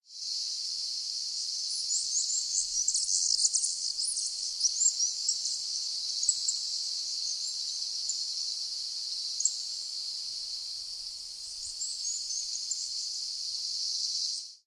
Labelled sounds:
Coppery Metaltail (Metallura theresiae)
- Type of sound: call, chasing call
- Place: Bosque Unchog, Huánuco, Peru
- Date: 2008-07-28 09:00
- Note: ID certainty 100%. (Archiv. tape 533 side A track 29 seq. B)